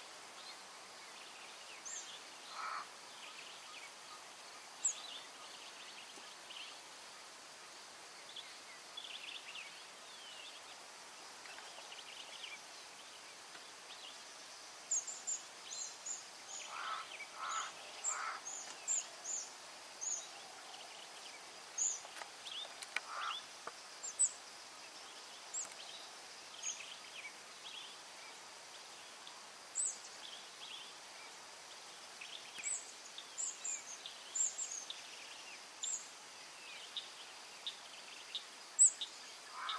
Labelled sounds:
Swee Waxbill (Coccopygia melanotis)
- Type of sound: call